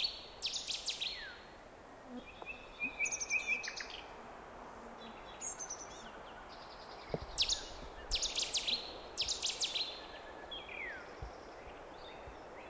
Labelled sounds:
Cetti's Warbler (Cettia cetti)
- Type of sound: song